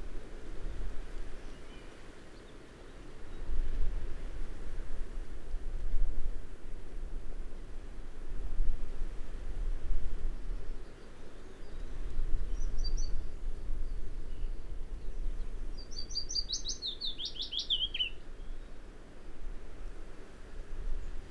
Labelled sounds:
Willow Warbler (Phylloscopus trochilus)
- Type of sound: song